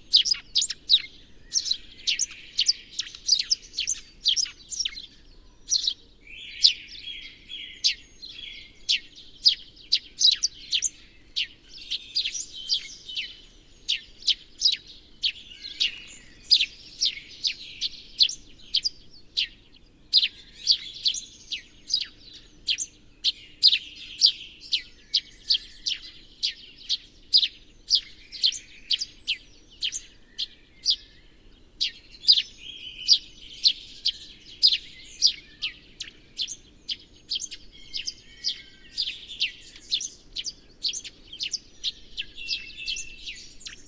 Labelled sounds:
Eurasian Tree Sparrow (Passer montanus)
- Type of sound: call